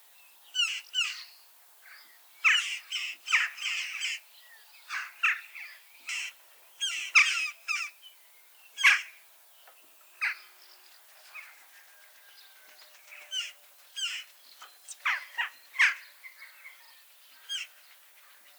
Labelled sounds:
Western Jackdaw (Coloeus monedula)